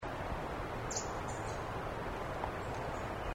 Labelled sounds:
Marble-faced Bristle Tyrant (Pogonotriccus ophthalmicus)
- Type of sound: call
- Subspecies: ophthalmicus
- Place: Sendero Urapanera (SFF Otun/Quimbaya), corregimiento La Florida, Pereira, Risaralda, Colombia
- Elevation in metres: 1700
- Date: 1999-03-20 14:26